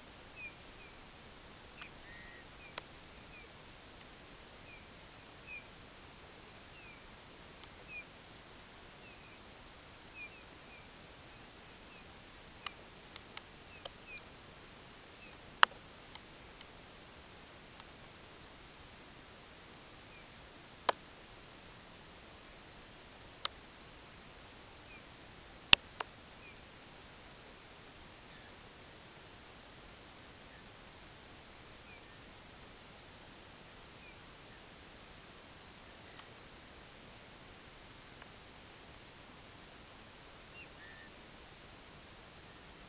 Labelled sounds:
Eurasian Bullfinch (Pyrrhula pyrrhula)
- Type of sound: song